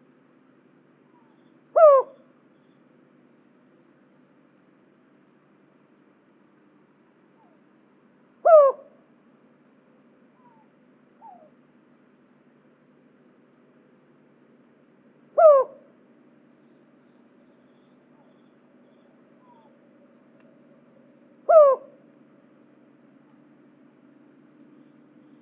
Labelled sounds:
Collared Scops Owl (Otus lettia)
- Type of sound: song